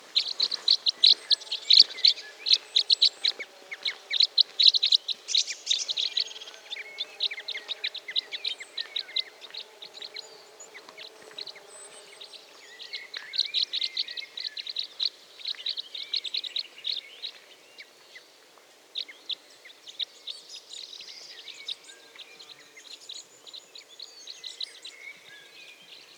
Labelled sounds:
Red Crossbill (Loxia curvirostra)
- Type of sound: call, flight call
- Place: Bellefontaine, Jura, Bourgogne-Franche-Comté, France
- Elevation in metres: 1200
- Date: 2021-06-09 21:00